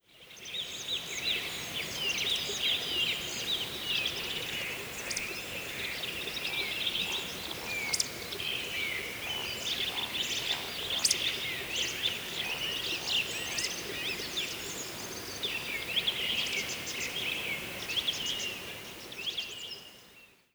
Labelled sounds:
Eurasian Woodcock (Scolopax rusticola)
- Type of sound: song
- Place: Gemeinde Röns (near Röns), Feldkirch District, Vorarlberg, Austria
- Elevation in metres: 650
- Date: 2024-03-11 19:00
- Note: song flight (roding), flies high and slowly, at dusk